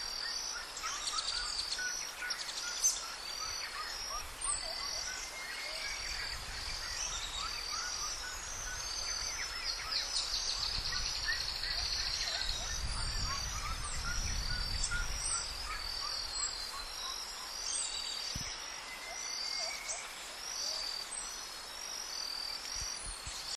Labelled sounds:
Red-legged Seriema (Cariama cristata)